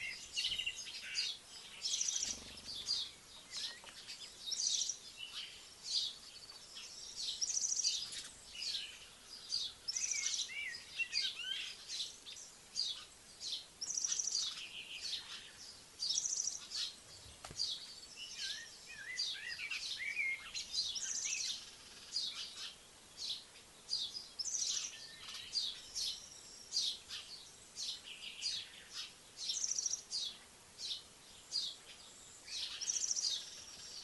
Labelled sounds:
House Sparrow (Passer domesticus)